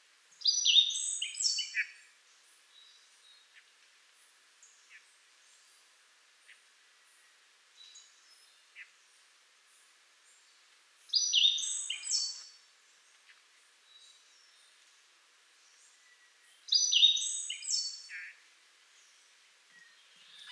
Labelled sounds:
Orange-billed Nightingale-Thrush (Catharus aurantiirostris)
- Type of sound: song